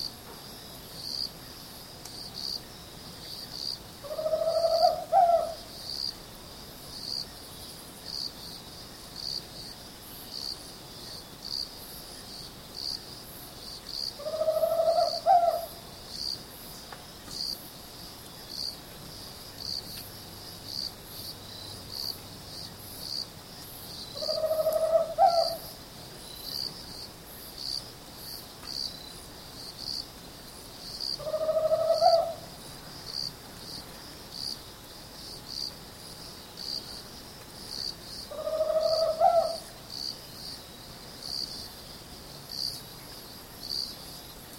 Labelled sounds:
Tropical Screech Owl (Megascops choliba)
- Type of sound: song